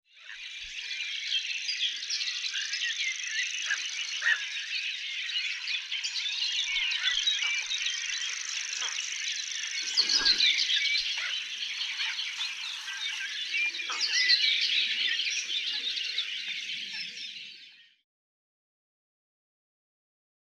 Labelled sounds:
Common Grasshopper Warbler (Locustella naevia)
- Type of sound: song
- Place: Versailleux, Ain, Auvergne-Rhône-Alpes, France
- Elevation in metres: 280
- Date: 2014-05-18 04:00